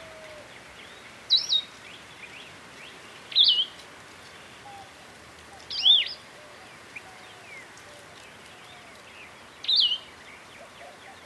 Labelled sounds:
Blue-headed Vireo (Vireo solitarius)